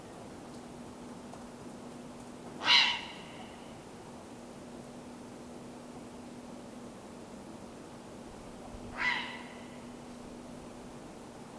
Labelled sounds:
Grey Heron (Ardea cinerea)
- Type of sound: call, flight call, nocturnal flight call
- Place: Filey, North Yorkshire, England, United Kingdom
- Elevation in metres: 40
- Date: 2020-10-05 21:32